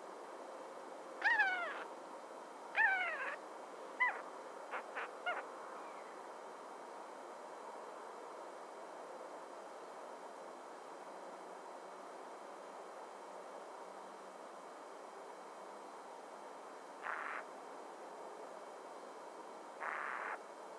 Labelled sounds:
Eurasian Jay (Garrulus glandarius)
- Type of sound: call